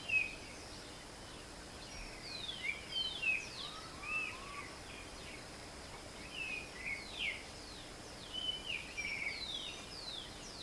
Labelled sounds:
Great Thrush (Turdus fuscater)